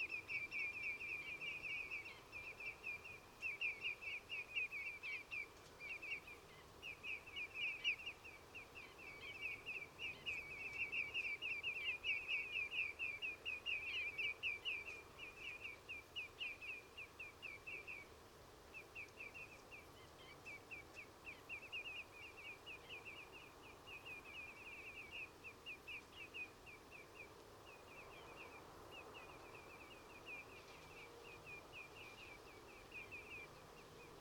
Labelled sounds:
Common Greenshank (Tringa nebularia)
- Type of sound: nocturnal flight call